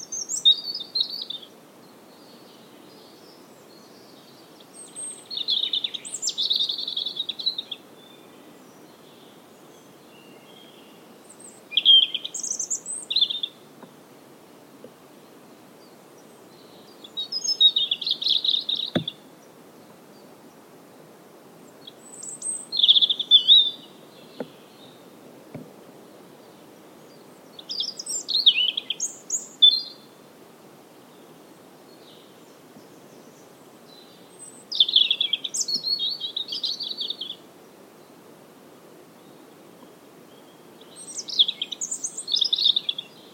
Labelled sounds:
European Robin (Erithacus rubecula)
- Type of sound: song